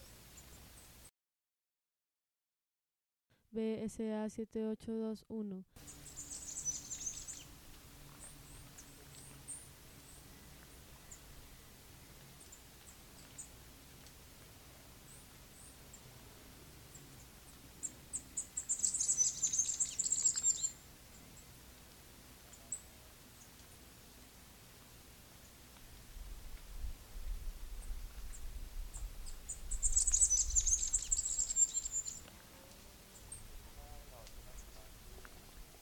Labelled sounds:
Masked Flowerpiercer (Diglossa cyanea)